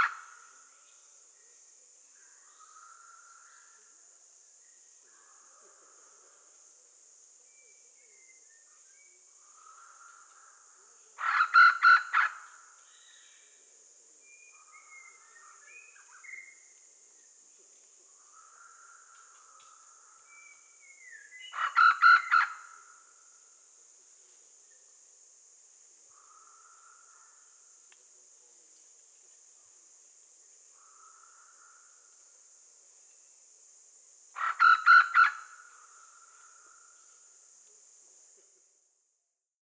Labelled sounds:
Grey Peacock-Pheasant (Polyplectron bicalcaratum)
- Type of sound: song